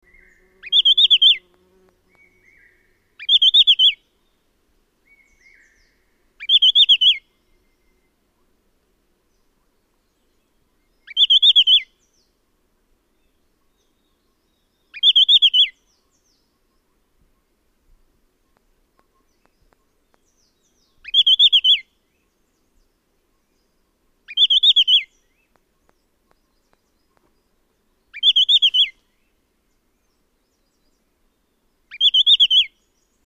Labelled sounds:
Naga Wren-Babbler (Spelaeornis chocolatinus)
- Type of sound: song
- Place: Khonoma Village, Nagaland, India
- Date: 2006-03-10